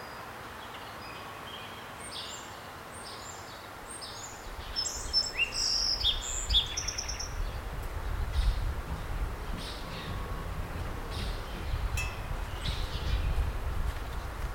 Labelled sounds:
Song Sparrow (Melospiza melodia)
- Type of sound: song